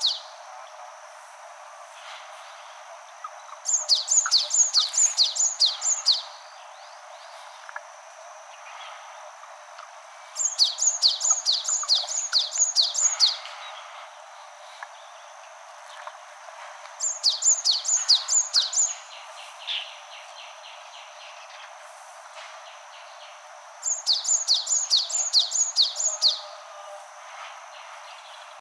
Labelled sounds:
Japanese Tit (Parus minor)
- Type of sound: song